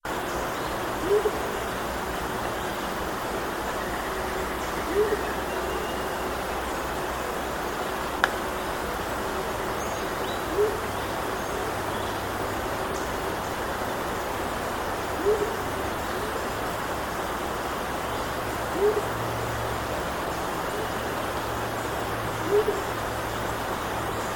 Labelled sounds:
Amazonian Motmot (Momotus momota)
- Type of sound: song
- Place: Santo Antônio do Leverger, Santo Antônio do Leverger, Mato Grosso, Brazil
- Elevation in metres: 150
- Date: 2013-08-11 09:30